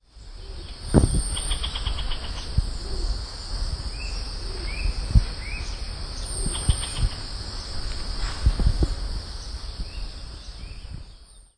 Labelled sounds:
Philippine Trogon (Harpactes ardens)
- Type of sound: call
- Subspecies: ardens
- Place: Mount Apo, Davao City, Davao del Sur, Davao Region, Philippines
- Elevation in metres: 1200
- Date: 2014-03-03 09:00